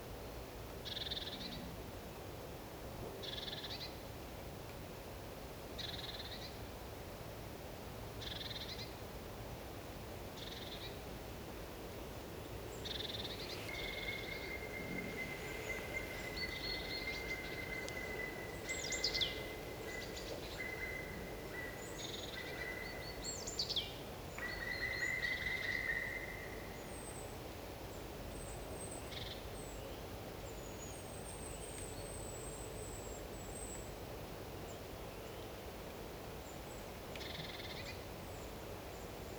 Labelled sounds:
Great Tit (Parus major)
- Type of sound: call